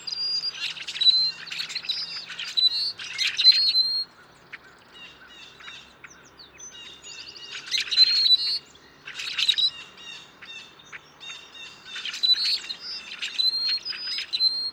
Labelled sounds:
Rusty Blackbird (Euphagus carolinus)